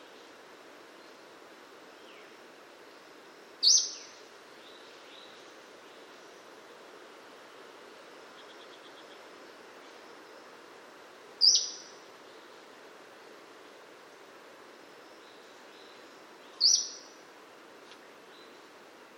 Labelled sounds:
Rufous Scrubbird (Atrichornis rufescens)